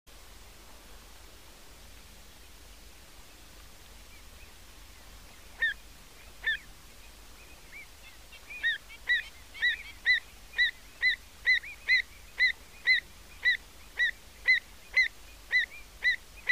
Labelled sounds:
Pied Avocet (Recurvirostra avosetta)
- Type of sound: call
- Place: salinas de bonanza, sanlúcar de barrameda, cádiz, andalucía, Spain
- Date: 2016-08-07